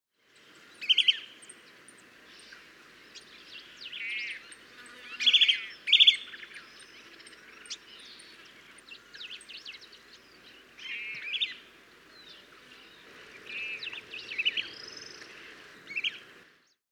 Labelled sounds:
Narrow-billed Woodcreeper (Lepidocolaptes angustirostris)
- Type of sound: call
- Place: Taco Pozo, Chaco, Argentina
- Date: 2013-10-22 09:00